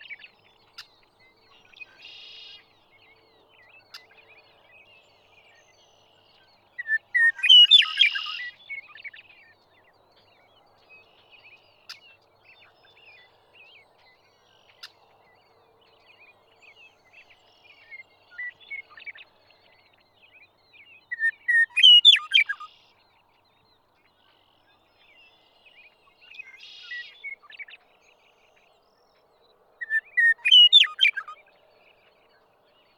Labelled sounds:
Western Meadowlark (Sturnella neglecta)
- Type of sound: song